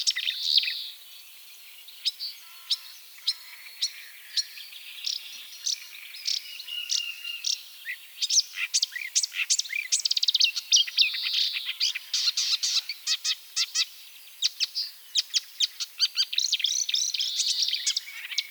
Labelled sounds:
Marsh Warbler (Acrocephalus palustris)
- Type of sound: song